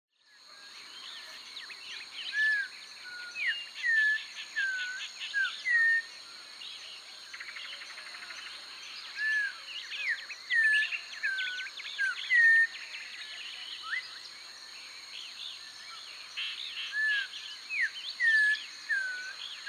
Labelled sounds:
Audubon's Oriole (Icterus graduacauda)
- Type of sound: song
- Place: San Ygnacio, Zapata Co, Texas, United States
- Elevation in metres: 90
- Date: 2015-05-11 06:30